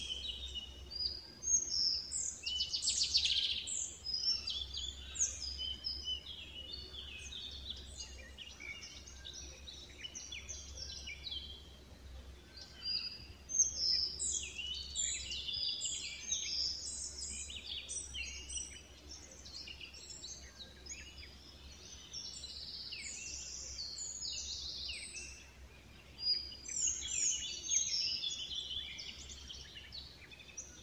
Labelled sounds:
Collared Flycatcher (Ficedula albicollis)
- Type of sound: song
- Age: adult
- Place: Klokočevik, Općina Garčin, Brodsko-posavska županija, Croatia
- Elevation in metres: 200
- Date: 2021-04-30 09:00